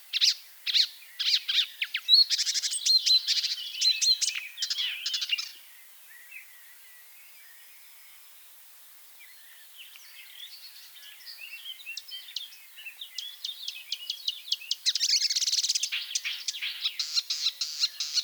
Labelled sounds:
Marsh Warbler (Acrocephalus palustris)